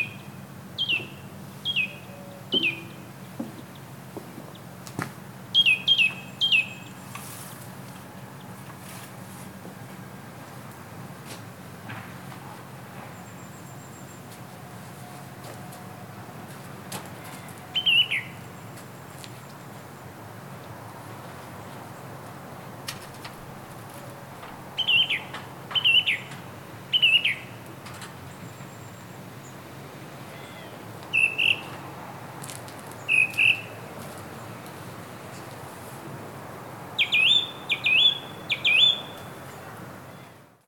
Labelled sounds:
Song Thrush (Turdus philomelos)
- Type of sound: song